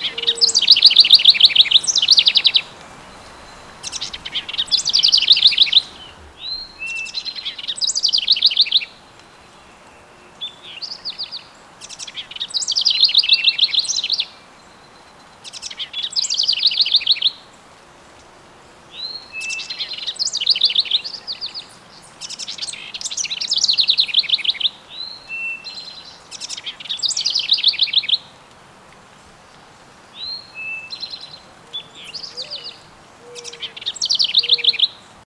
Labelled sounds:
House Wren (Troglodytes aedon)
- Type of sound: song